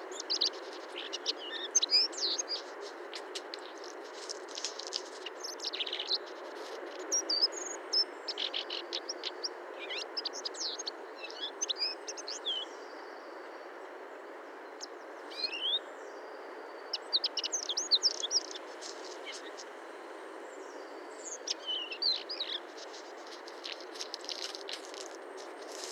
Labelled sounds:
Black Redstart (Phoenicurus ochruros)